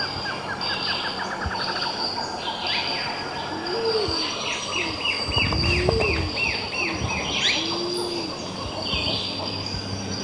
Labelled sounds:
Scaled Pigeon (Patagioenas speciosa)
- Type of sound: song
- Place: Crasto forest, Sergipe, Brazil
- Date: 2004-02-03 06:00
- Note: ID certainty 90%. (Archiv. tape 305 side B track 52 seq. A)